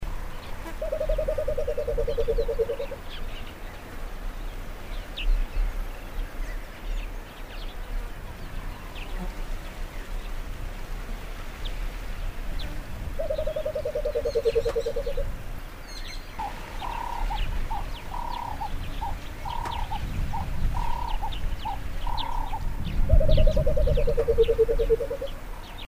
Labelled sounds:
Burchell's Coucal (Centropus burchellii)
- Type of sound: call
- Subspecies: burchellii
- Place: Mashatu Game Reserve, Botswana
- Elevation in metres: 523
- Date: 2009-02-18 17:30
- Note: Wind affects recording